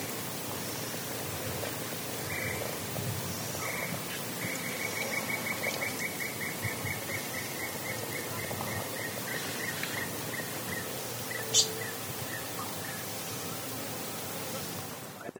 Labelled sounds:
Lesser Ground Cuckoo (Morococcyx erythropygus)
- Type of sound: song
- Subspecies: erythropygus
- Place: motagua valley, Guatemala
- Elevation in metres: 300
- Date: 2010-11-16 07:00
- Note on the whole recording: Tropical dry scrub forest